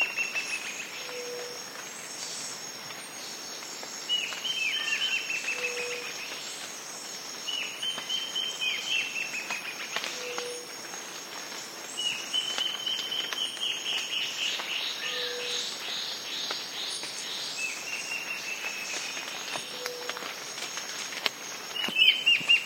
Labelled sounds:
Rondonia Warbling Antbird (Hypocnemis ochrogyna)
- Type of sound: song